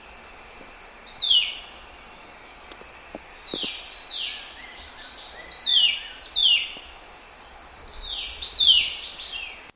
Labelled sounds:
Temminck's Babbler (Pellorneum pyrrogenys)
- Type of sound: song
- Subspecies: canicapillus
- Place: Rafflesia Information Centre, Crocker Range, Sabah, Borneo, Malaysia
- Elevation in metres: 1400
- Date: 2015-08-21 10:00